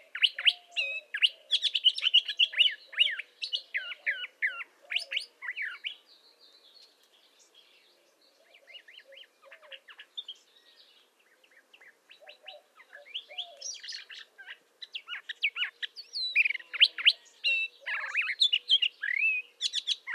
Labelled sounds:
Curve-billed Thrasher (Toxostoma curvirostre)